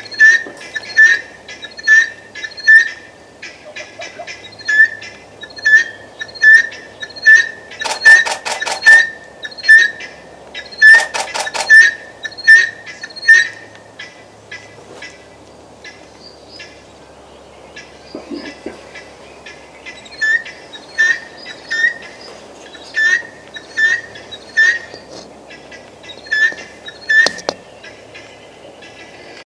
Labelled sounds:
Helmeted Guineafowl (Numida meleagris)